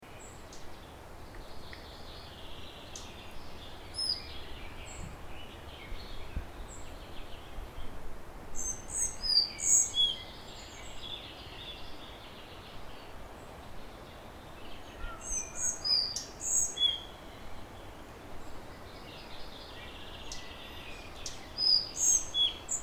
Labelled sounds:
Collared Flycatcher (Ficedula albicollis)
- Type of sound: call, song
- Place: Borgholm, Kalmar County, Sweden
- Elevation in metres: 10
- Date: 2013-05-24 13:00